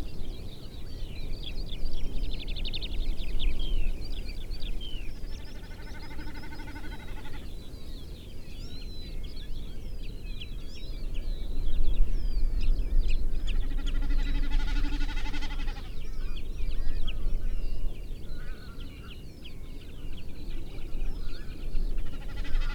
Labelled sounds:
Common Snipe (Gallinago gallinago)
- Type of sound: song